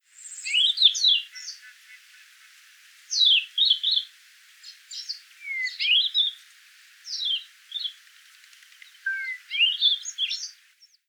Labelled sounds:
Cape Robin-Chat (Cossypha caffra)
- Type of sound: song
- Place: JB Marks Local Municipality (near Potchefstroom), Southern DC, North West, South Africa
- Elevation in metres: 1300
- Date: 2019-08-10 16:00
- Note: Calling from vegetation along Mooiriver. Slightly different song to normal. First note note made?